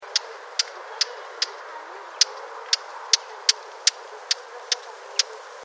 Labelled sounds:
Eurasian Blackcap (Sylvia atricapilla)
- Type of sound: call
- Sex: male
- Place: Albatàrrec, Lleida, Catalonia, Spain
- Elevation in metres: 150
- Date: 2012-12-09 13:12